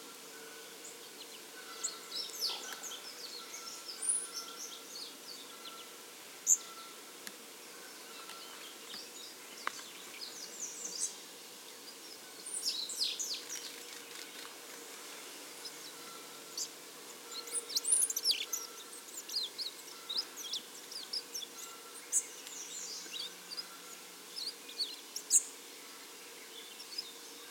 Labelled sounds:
Indigo Bunting (Passerina cyanea)